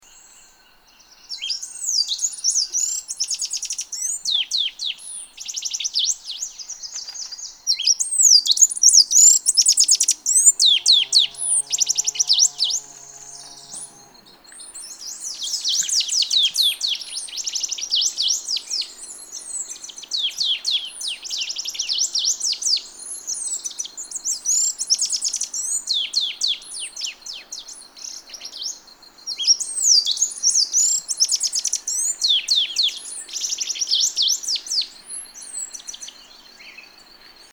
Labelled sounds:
Tricolored Brushfinch (Atlapetes tricolor)
- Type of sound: song
- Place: Bosque Shollet, Villa Rica-Oxapampa Road, Pasco, Peru
- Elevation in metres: 2100
- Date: 2011-09-28 10:00
- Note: agitated song in response to playback